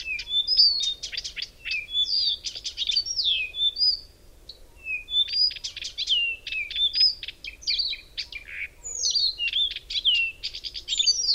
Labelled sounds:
Blyth's Reed Warbler (Acrocephalus dumetorum)